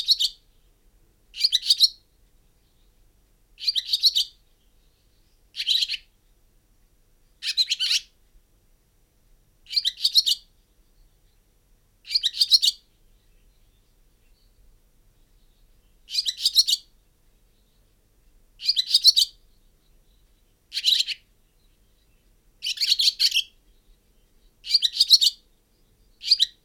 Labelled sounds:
Barn Swallow (Hirundo rustica)
- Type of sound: call